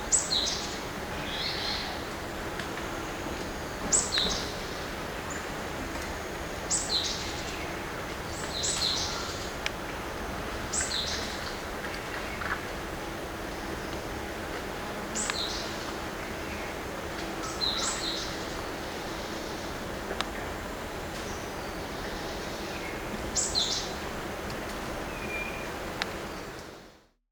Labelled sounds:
Cinereous Tit (Parus cinereus)
- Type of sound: call